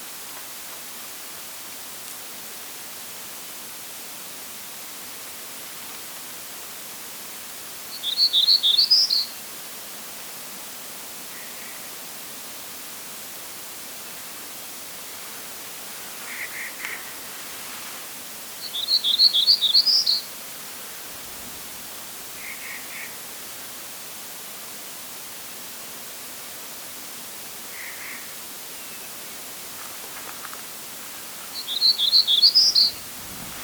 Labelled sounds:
Black-throated Grey Warbler (Setophaga nigrescens)
- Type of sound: song